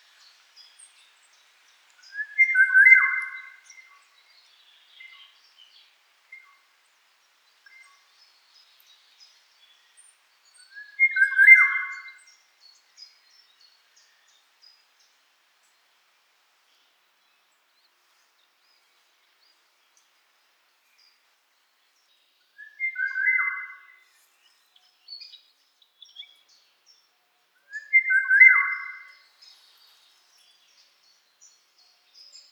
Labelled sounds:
Eurasian Golden Oriole (Oriolus oriolus)